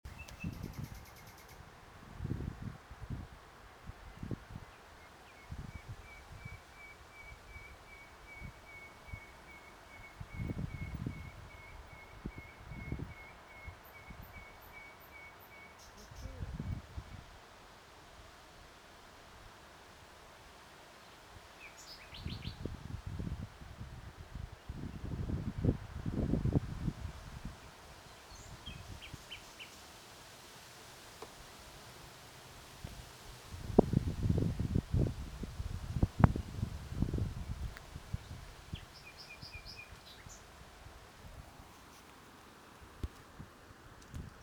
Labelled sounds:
Common Nightingale (Luscinia megarhynchos)
- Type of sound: song
- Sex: male
- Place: Gmina Dębica (near Dębica), Powiat dębicki, Podkarpackie, Poland
- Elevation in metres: 190
- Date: 2022-05-21 23:00